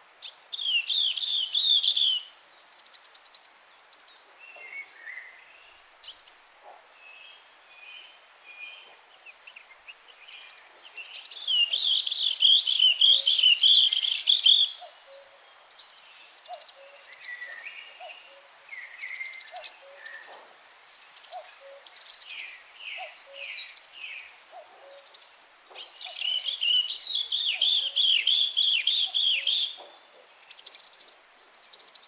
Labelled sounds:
Garden Warbler (Sylvia borin)
- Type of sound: song, abberant
- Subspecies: borin
- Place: Großer Teich, Torgau, Sachsen, Germany
- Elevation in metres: 80
- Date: 2007-06-07 10:00